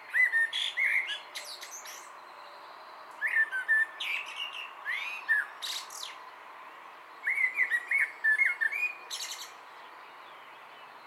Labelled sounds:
Common Blackbird (Turdus merula)
- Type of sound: song